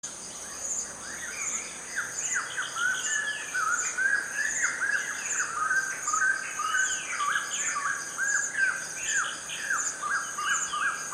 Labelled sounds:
White-crested Laughingthrush (Garrulax leucolophus)
- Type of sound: song
- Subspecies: belangeri
- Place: Loikaw, Kayah, Myanmar
- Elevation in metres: 900
- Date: 2015-10-10 16:00